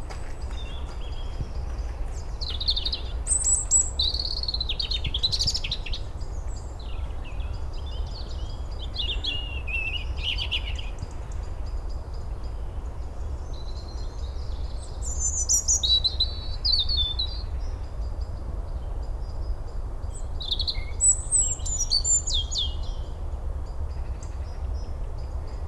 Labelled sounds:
European Robin (Erithacus rubecula)
- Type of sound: song